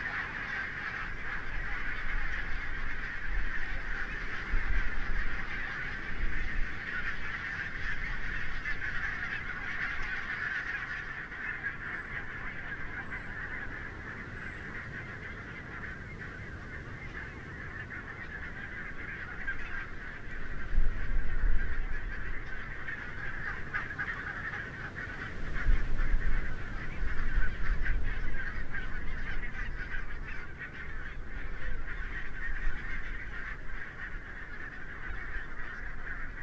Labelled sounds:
Barnacle Goose (Branta leucopsis)